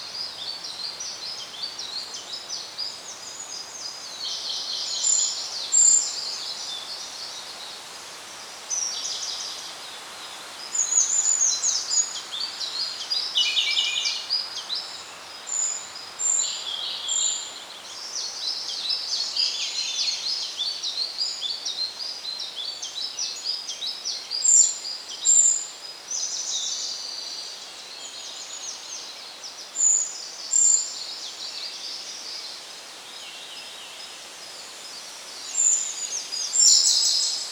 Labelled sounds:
Common Chiffchaff (Phylloscopus collybita)
- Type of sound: song